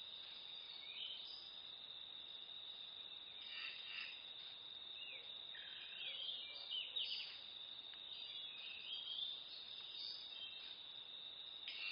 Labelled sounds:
Inca Jay (Cyanocorax yncas)